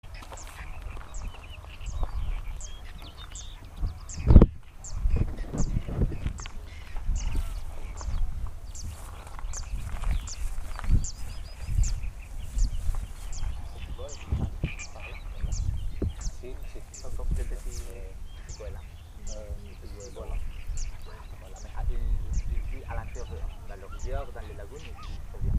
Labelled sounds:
Zitting Cisticola (Cisticola juncidis)
- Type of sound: song
- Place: dehesa de abajo, puebla del río, sevilla, andalucía, Spain
- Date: 2014-06-01